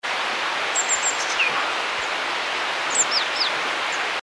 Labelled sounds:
Green-backed Tit (Parus monticolus)
- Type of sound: call
- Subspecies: yunnanensis
- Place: Forest below Takstang Monastery, Paro, Bhutan
- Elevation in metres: 2600
- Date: 2012-11-03 10:00
- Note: Near the river on the entrance road